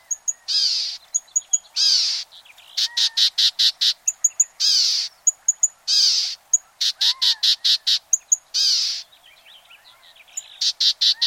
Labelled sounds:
Black-tailed Gnatcatcher (Polioptila melanura)
- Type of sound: song
- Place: Mesa, Maricopa County, Arizona, United States
- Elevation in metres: 600
- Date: 2015-04-20 05:47
- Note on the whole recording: Recorded with Sennheiser ME64 /K6 microphone on a Olympus LS-14 recorder. Bird calling from Palo Verde tree. Bird reacted to its own (previous) call from my recorder speaker when I wanted to check the quality of the sound and did not have earphones plugged in. Modifications: Removed Frequency Band 0 to 700; Amplified 17.8 dB Same individual as XC278949 & XC278950